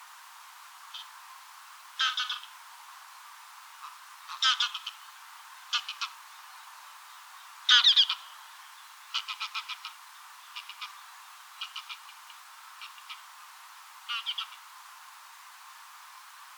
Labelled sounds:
Greylag Goose (Anser anser)
- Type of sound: flight call, nocturnal flight call
- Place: Tombeek Kerkstraat (near Overijse), Vlaams-Brabant, Vlaanderen, Belgium
- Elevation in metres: 50
- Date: 2021-11-03 23:30